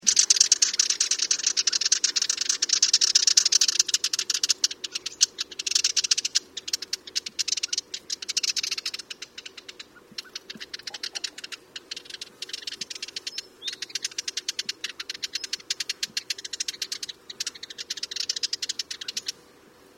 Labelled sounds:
Sardinian Warbler (Curruca melanocephala)
- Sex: female, male
- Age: adult
- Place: Bellaguarda, Les Garrigues, Catalunya, Spain
- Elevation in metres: 650
- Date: 2021-08-30 11:00